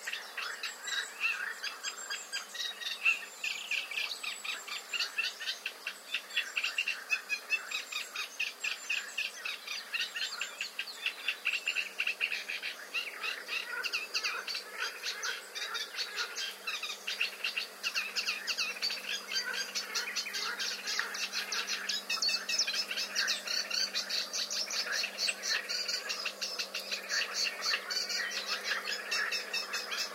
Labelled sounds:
Eurasian Reed Warbler (Acrocephalus scirpaceus)
- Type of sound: song